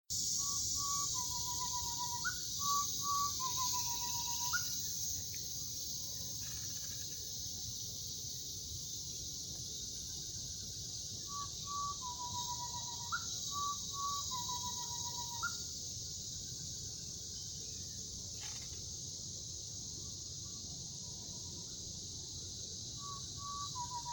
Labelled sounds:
Rufous-and-white Wren (Thryophilus rufalbus)
- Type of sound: song
- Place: Albrook, west of Panama City, Panama
- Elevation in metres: 50
- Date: 2020-06-25 07:55